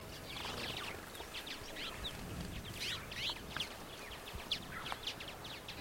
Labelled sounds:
Twite (Linaria flavirostris)
- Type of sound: call
- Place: Bayandalai, Ömnögovi, Mongolia
- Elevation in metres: 2100
- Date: 2017-05-21 09:00